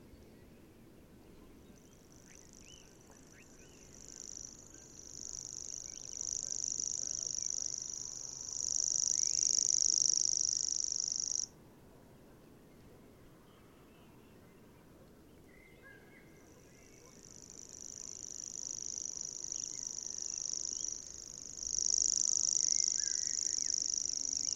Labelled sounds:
Common Grasshopper Warbler (Locustella naevia)
- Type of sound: song
- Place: Vänersborg Municipality, Västra Götalands län, Sweden
- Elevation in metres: 60
- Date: 2020-05-27 22:30